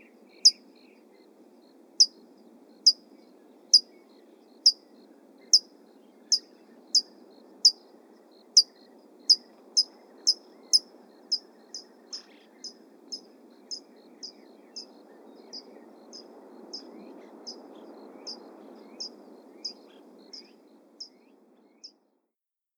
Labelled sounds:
California Towhee (Melozone crissalis)